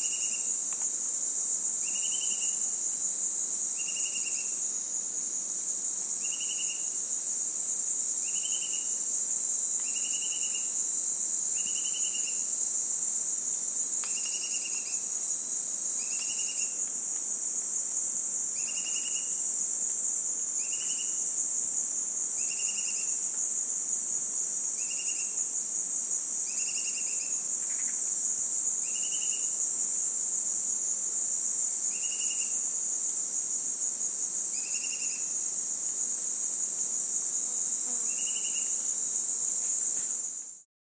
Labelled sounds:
Tiny Tyrant-Manakin (Tyranneutes virescens)
- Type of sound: call